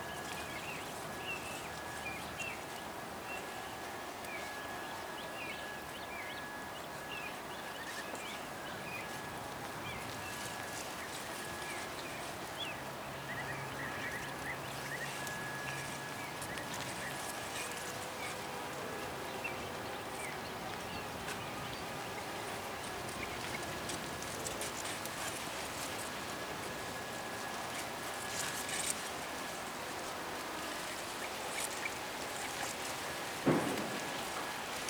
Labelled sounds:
African mole cricket (Gryllotalpa africana)
- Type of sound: calling song